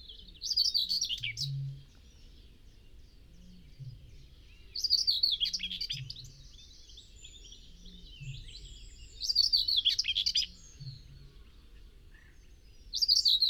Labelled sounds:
Common Whitethroat (Curruca communis)
- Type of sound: song